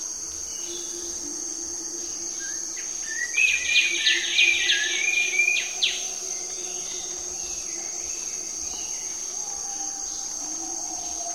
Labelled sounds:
Sooty-capped Babbler (Malacopteron affine)
- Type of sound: subsong